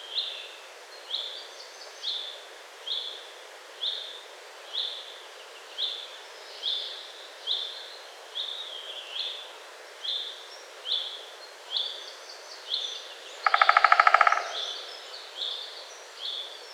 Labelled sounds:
Eurasian Three-toed Woodpecker (Picoides tridactylus)
- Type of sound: drumming